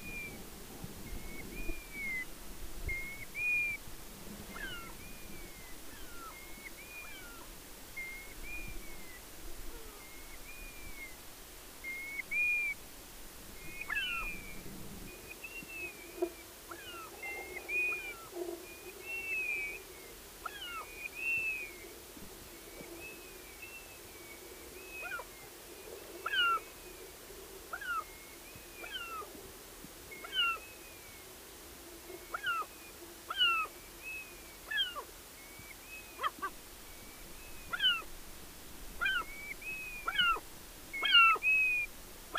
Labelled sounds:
European Golden Plover (Pluvialis apricaria)